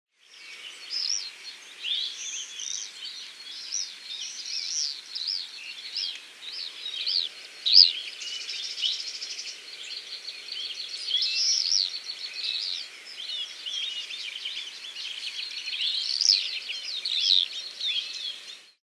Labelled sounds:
African Black Swift (Apus barbatus)
- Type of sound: call
- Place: Kirstenbosch Botanical Garden, Cape Town, Western Cape, South Africa
- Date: 2017-10-02 09:00